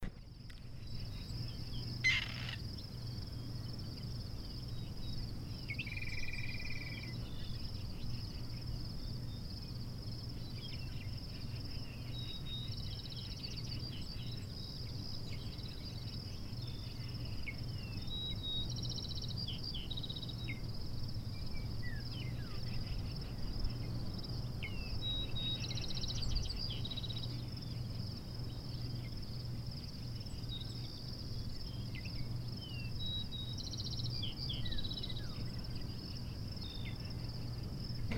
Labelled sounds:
Western Meadowlark (Sturnella neglecta)
- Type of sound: call
- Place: Kevin Rim, Toole County, Montana, United States
- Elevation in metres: 1200
- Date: 2015-05-26 11:57